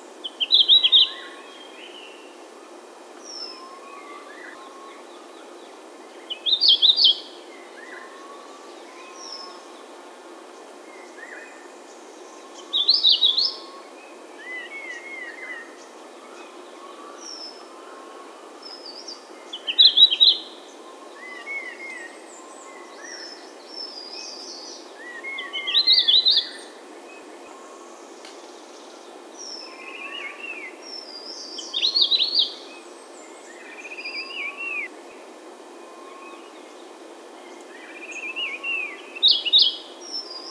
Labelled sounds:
Whistler's Warbler (Phylloscopus whistleri)
- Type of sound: song